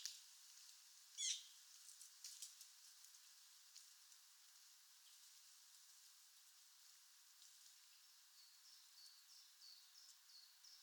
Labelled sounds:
Eurasian Magpie (Pica pica)